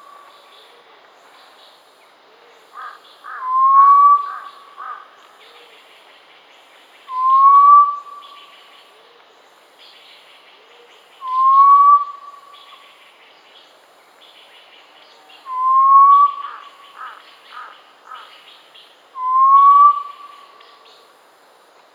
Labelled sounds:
Hill Partridge (Arborophila torqueola)
- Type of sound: song